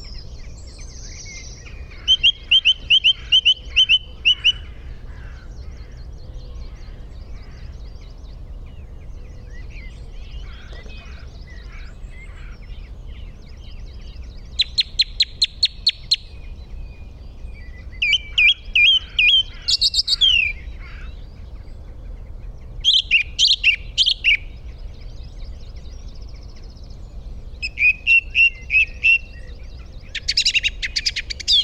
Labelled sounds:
Song Thrush (Turdus philomelos)
- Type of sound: song